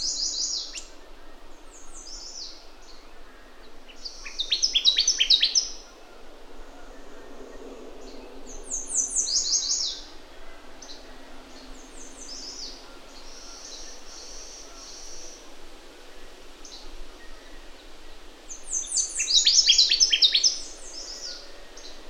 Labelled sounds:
Connecticut Warbler (Oporornis agilis)
- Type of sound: song